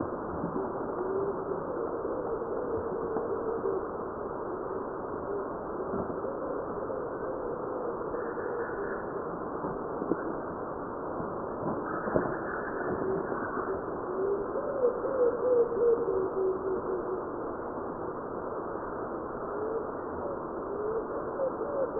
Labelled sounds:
Eastern Bronze-naped Pigeon (Columba delegorguei)
- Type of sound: song
- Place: Vikongwa camp and general area, Ndundulu, Udzungwa Mts, Tanzania
- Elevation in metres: 1370
- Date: 2018-11-02 07:52
- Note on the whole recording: Volume increase and very aggressive low pass filter applied using Audacity. Two individuals